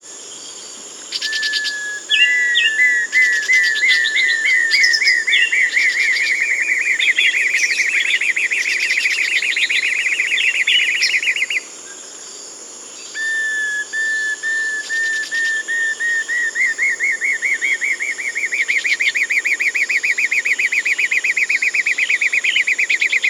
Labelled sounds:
Black-and-yellow Broadbill (Eurylaimus ochromalus)
- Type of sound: song
- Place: Danum Valley Field Centre, Danum Valley, Sabah, Borneo, Malaysia
- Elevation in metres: 160
- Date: 2013-12-29 17:47